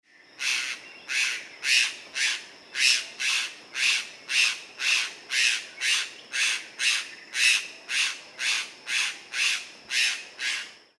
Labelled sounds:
White-throated Magpie-Jay (Calocitta formosa)
- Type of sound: alarm call
- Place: Ecoparque El Espino, Santa Tecla, La Libertad, El Salvador
- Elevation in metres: 1000
- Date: 2017-05-03 15:00